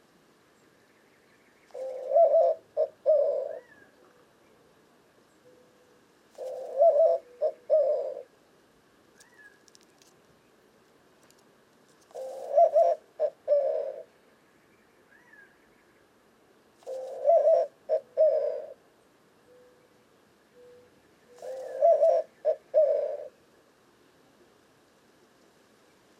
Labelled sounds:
White-winged Dove (Zenaida asiatica)